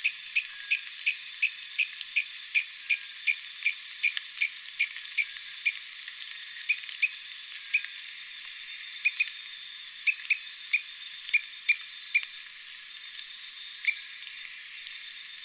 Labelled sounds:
Eared Pygmy Tyrant (Myiornis auricularis)
- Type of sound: song